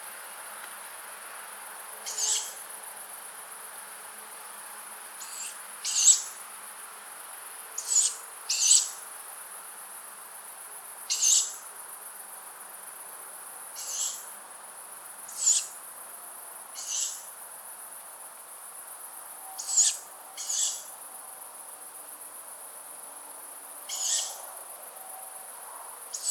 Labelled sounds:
Tawny Owl (Strix aluco)
- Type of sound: begging call
- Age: juvenile
- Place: Rhein-Erft-Kreis (near Köln), Köln, Nordrhein-Westfalen, Germany
- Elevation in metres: 50
- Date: 2020-06-29 23:30
- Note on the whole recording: - 2 juvile owls in trees - Zoom H4N + Rode NTG2